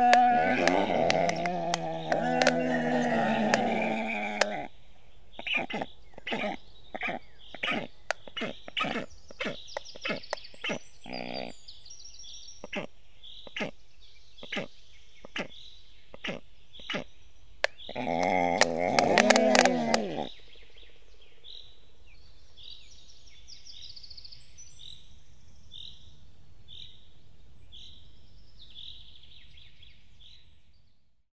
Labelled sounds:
Black Stork (Ciconia nigra)